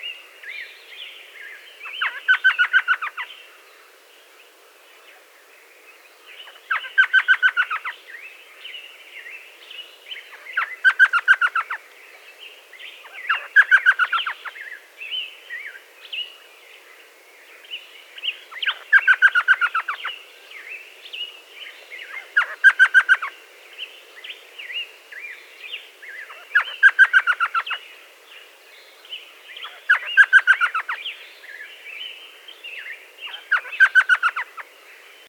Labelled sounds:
Elf Owl (Micrathene whitneyi)
- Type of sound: song